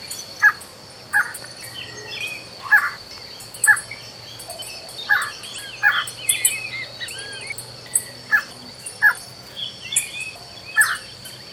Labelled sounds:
Planalto Slaty Antshrike (Thamnophilus pelzelni)
- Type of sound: call
- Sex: male
- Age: adult
- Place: Reserva do Setor Sítio de Recreio Caraíbas-Goiânia, Goiás, Brazil
- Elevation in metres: 750
- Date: 2022-03-01 6:04